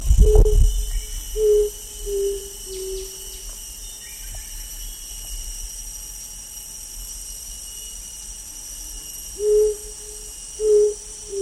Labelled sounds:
Short-toed Coucal (Centropus rectunguis)
- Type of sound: song
- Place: Sungai Wain Protection Forest, East Kalimantan, Borneo, Indonesia
- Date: 2001-12-22
- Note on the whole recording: Previously published on AVoCet as AV4940. Certainty: 100%. ID determined by: not seen [Ed.: good match for XC 19117 but not for any C. sinensis song]. GPS: xeno-canto. Habitat: in primary forest at the edge of a natural clearing a long way from the real forest edge